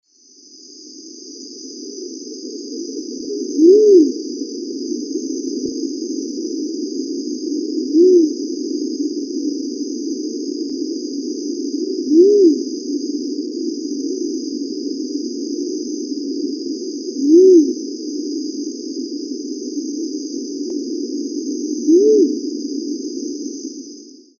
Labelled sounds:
Striped Owl (Asio clamator)
- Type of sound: song
- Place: Otamendi, Campana, Buenos Aires, Argentina
- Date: 2001-11-19